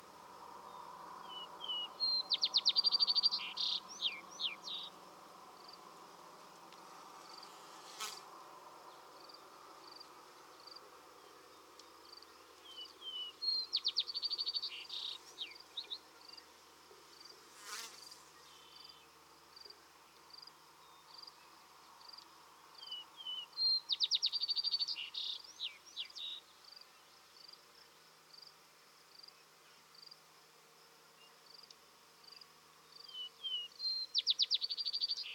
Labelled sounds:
Vesper Sparrow (Pooecetes gramineus)
- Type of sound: song
- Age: adult
- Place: Mormon Lake, Coconino County, Arizona, United States
- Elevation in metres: 2200
- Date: 2020-06-20 07:53